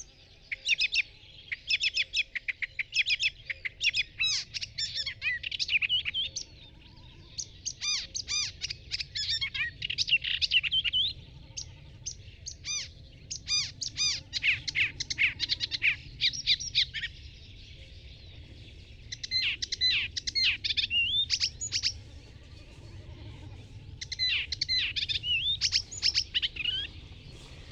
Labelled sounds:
Icterine Warbler (Hippolais icterina)
- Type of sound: song